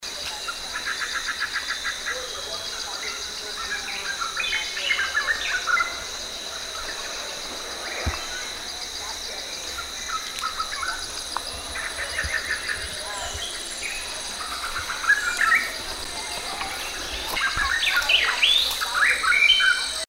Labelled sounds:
Little Greenbul (Eurillas virens)
- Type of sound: call, song
- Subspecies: virens
- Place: Lake Barombi Mbo, Cameroon
- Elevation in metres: 700
- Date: 2012-03-28